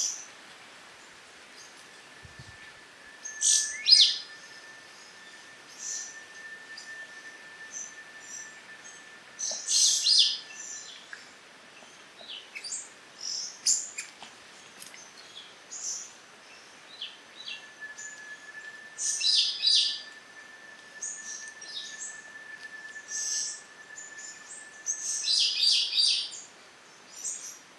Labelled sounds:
Yellow-green Grosbeak (Caryothraustes canadensis)